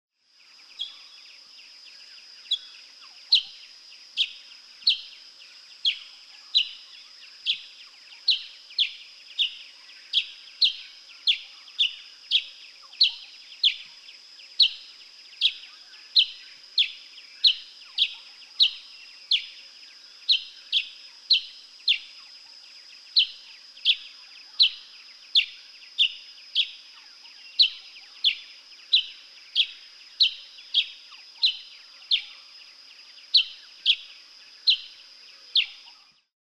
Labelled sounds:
Amethyst Sunbird (Chalcomitra amethystina)
- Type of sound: song
- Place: Kasanka National Park, Northern Province, Zambia
- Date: 2016-09-23 06:00